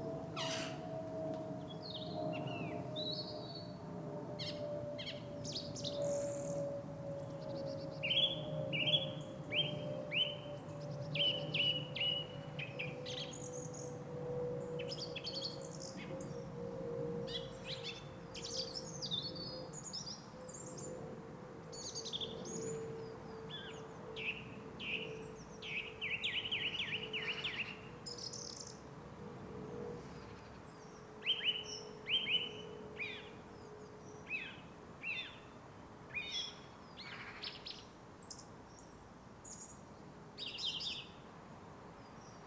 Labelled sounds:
Song Thrush (Turdus philomelos)